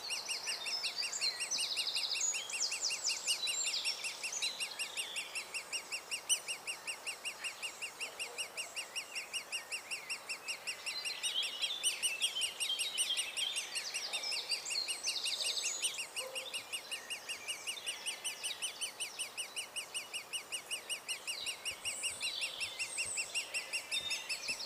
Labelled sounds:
Great Spotted Woodpecker (Dendrocopos major)
- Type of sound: begging call
- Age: juvenile
- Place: Nijkerk, Nijkerk, Gelderland, Netherlands
- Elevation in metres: 10
- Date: 2016-06-07 07:00